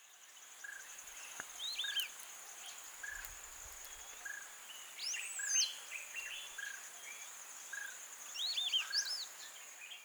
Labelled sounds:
Northern Black Flycatcher (Melaenornis edolioides)
- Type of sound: song
- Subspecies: edolioides
- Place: Wassadou, Tambacounda, Senegal
- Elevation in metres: 10
- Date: 2018-06-15 17:30
- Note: Imitating White-faced Whistling-Duck